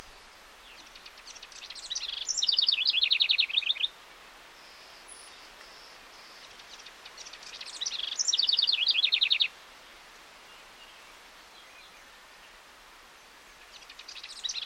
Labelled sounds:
House Wren (Troglodytes aedon)
- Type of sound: song
- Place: 3 km south of Fishing Lake, SK, Canada
- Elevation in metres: 550
- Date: 2015-06-29 15:33
- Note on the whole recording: Recorded using a Sennheiser ME66 /K6 mic and a Olympus LS-14 recorder. Modifications: HPF900 @ 6dB roll-off Same individual as XC278235, XC278238. XC278239